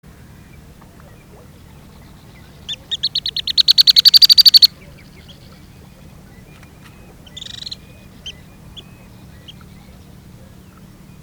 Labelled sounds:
Temminck's Stint (Calidris temminckii)
- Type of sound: call, song
- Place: Mariinsko-Posadskiy rayon, Chuvashia, Russian Federation
- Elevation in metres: 50
- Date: 2017-05-24 18:00